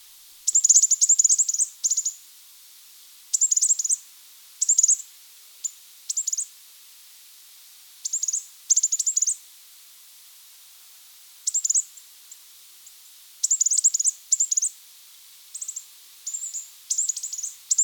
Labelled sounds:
Buff-rumped Thornbill (Acanthiza reguloides)
- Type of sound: call, song
- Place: Wianamatta Nature Reserve, New South Wales, Australia
- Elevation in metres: 40
- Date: 2017-05-07 10:00
- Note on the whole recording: Several birds moving through area whilst feeding